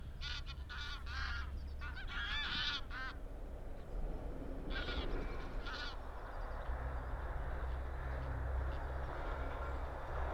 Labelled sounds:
Greylag Goose (Anser anser)
- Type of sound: flight call
- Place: Ryedale District (near Helperthorpe), North Yorkshire, England, United Kingdom
- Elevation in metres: 90
- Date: 2011-10-01 06:47
- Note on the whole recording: Greylag flight call ... not filtered ... parabolic ... noisy background